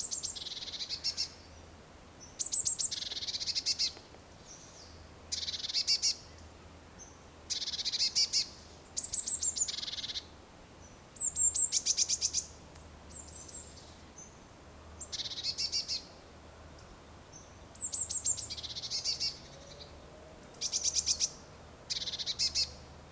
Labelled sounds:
Eurasian Blue Tit (Cyanistes caeruleus)